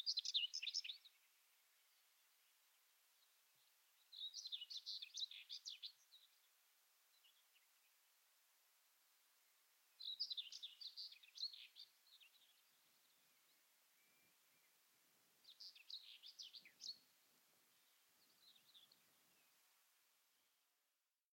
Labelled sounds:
Common Whitethroat (Curruca communis)
- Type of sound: song